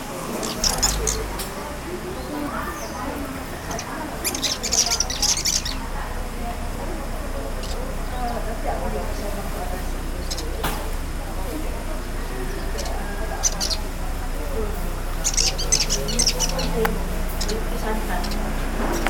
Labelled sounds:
Bornean Swiftlet (Collocalia dodgei)
- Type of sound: call
- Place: Gunung Alab Sabah, Malaysia
- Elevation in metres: 2000
- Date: 2018-05-08 10:00